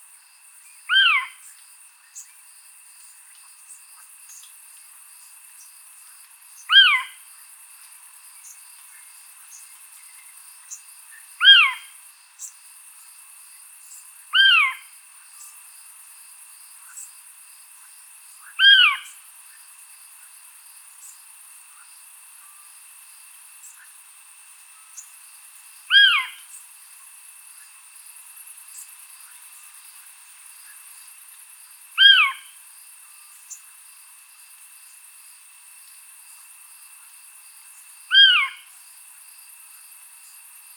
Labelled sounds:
Eurasian Scops Owl (Otus scops)
- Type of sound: alarm call
- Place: Magliano in Toscana, Provincia di Grosseto, Toscana, Italy
- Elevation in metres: 130
- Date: 2011-06-19 20:30